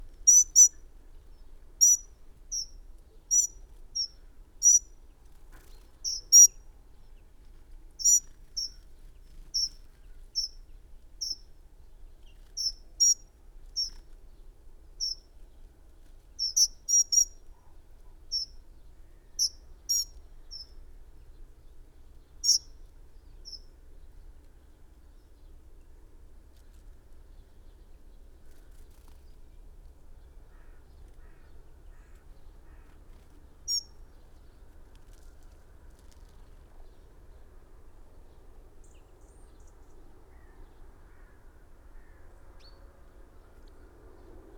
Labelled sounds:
Dunnock (Prunella modularis)
- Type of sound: call
- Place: Ryedale District (near West Lutton), North Yorkshire, England, United Kingdom
- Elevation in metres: 90
- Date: 2013-12-02 07:45